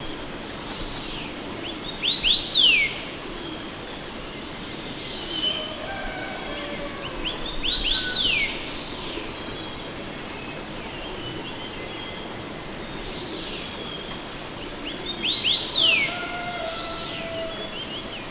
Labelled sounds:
White-eared Sibia (Heterophasia auricularis)
- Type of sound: song
- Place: 嘉義--竹崎光華頂笨仔第一鄰(Chiayi--Zhuqi Guanghua Dingbenzai Neighbor 1st), Taiwan
- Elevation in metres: 950
- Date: 2021-03-28 05:34